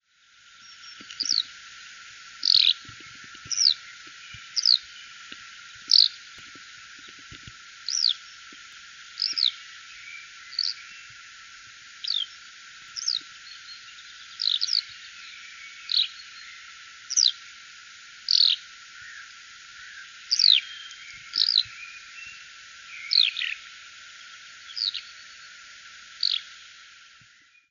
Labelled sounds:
Eurasian Skylark (Alauda arvensis)
- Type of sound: flight call
- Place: Promenaden Ljungheden (near Mölndal), Mölndal Municipality, Västra Götalands län, Sweden
- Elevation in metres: 100
- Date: 2022-03-23 08:15